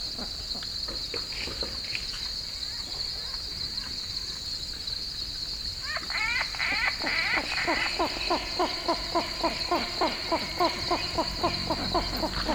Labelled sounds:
Raja Shelduck (Radjah radjah)
- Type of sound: call